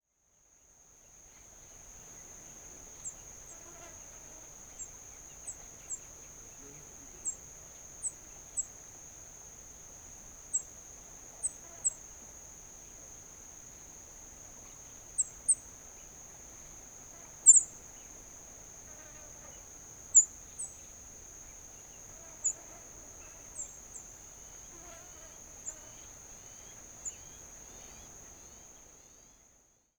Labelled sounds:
Siberian Thrush (Geokichla sibirica)
- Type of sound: call
- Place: Jiuduansha Wetland National Nature Reserve, Shanghai, China
- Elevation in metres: 0
- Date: 2023-09-08 05:08